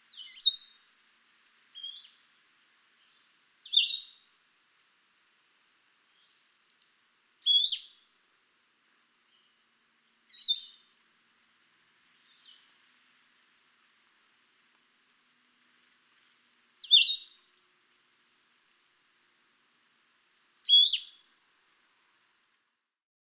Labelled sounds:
Blue-headed Vireo (Vireo solitarius)
- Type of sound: song